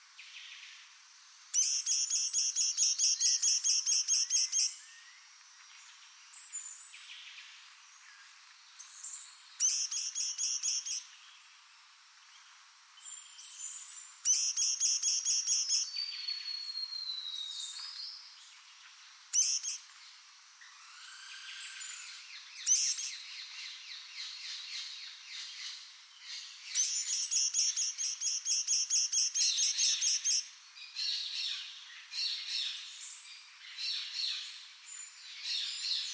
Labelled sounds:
White-throated Hummingbird (Leucochloris albicollis)
- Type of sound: song
- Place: Itatiaia NP, Tres Picos trail, RJ, Brazil
- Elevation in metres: 1900
- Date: 2015-10-08 09:30